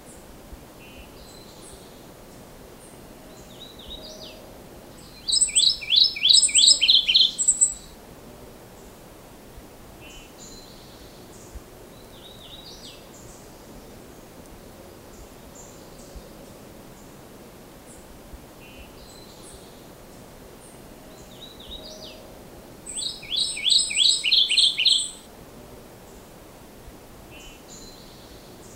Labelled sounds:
Kentucky Warbler (Geothlypis formosa)
- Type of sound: song